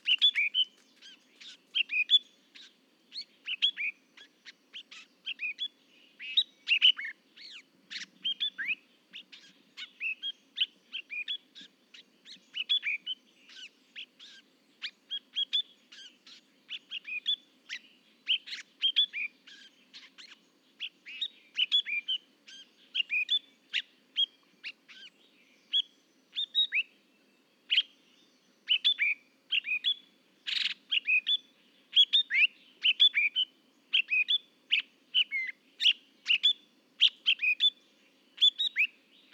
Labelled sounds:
Chestnut Bulbul (Hemixos castanonotus)
- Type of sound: song